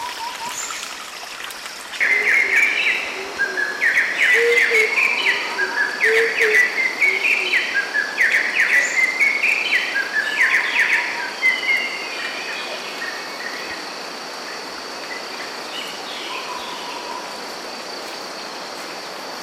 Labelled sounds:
Sri Lanka Spurfowl (Galloperdix bicalcarata)
- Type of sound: song
- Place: Thurusevana Road, Ratnapura, Sabaragamuwa Province, Sri Lanka
- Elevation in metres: 320
- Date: 2007-03-04 07:30
- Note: In secondary forest on slope above Koskulana River